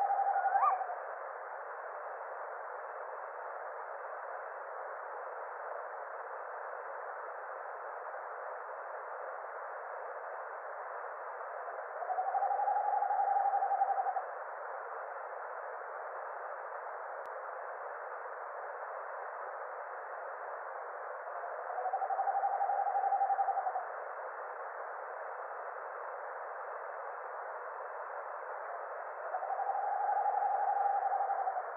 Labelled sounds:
Tawny Owl (Strix aluco)
- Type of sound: call